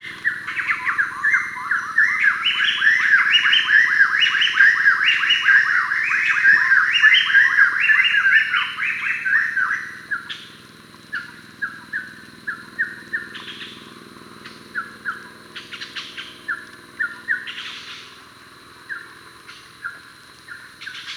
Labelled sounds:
Black-hooded Laughingthrush (Garrulax milleti)
- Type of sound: call
- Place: Da Lat area, Lam Dong Province, Vietnam
- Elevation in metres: 1500
- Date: 2013-01-05 14:49